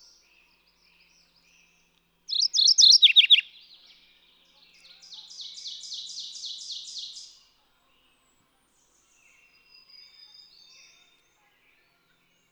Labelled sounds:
Mourning Warbler (Geothlypis philadelphia)
- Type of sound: song